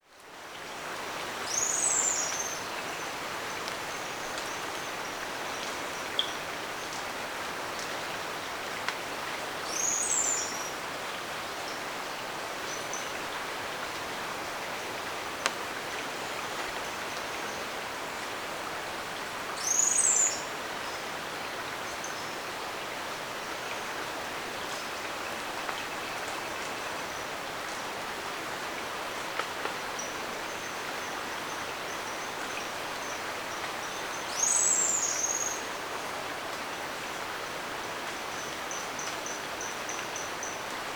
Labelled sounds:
Spotted Barbtail (Premnoplex brunnescens)
- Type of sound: song
- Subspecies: brunnescens
- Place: Reserva Natural río Ñambí, Vereda el Barro, Altaquer, Barbacoas, Nariño., Colombia
- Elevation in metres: 1100
- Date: 2014-02-01 07:32
- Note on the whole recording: Distance: 30 m to mic. ID accurancy: 75%. Habitat: Understory of Low montane rain forest. Code: NAMBI _1609. TASCAM DR 100 MKII with Sennheiser ME 66